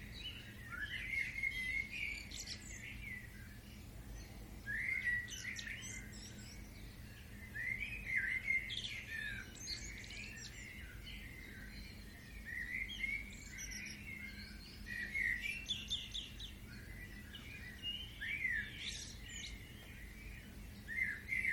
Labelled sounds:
Common Blackbird (Turdus merula)
- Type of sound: song